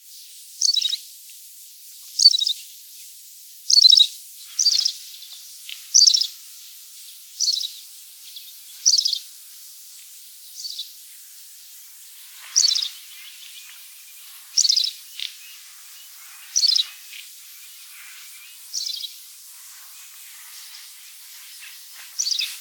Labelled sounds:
Corn Bunting (Emberiza calandra)
- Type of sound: call, territorial call ?
- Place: Meynes, Gard, Occitanie, France
- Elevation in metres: 70
- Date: 2017-04-12 20:00